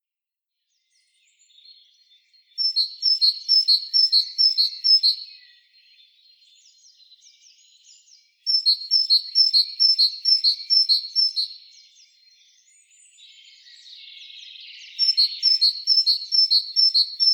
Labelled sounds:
Great Tit (Parus major)
- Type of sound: song
- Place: Essen-Werden, Ruhrgebiet, Nordrhein-Westfalen, Germany
- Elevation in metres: 80
- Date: 2016-04-09 06:27